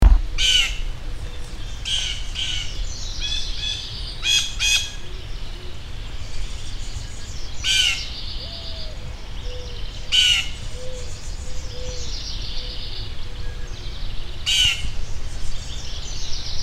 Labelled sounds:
Blue Jay (Cyanocitta cristata)
- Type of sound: call
- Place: Cheyenne Bottoms Campsite, Barton County, Kansas, United States
- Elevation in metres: 550
- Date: 2017-05-11 06:25